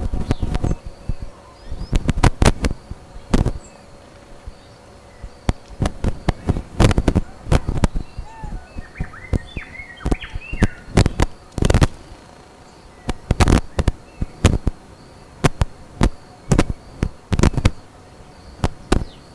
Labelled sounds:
Whiskered Wren (Pheugopedius mystacalis)
- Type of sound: song